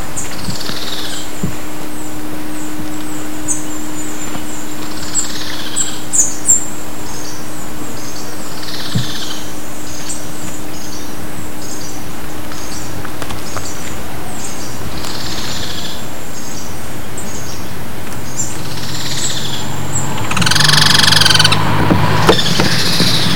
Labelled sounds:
Flammulated Treehunter (Thripadectes flammulatus)
- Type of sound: song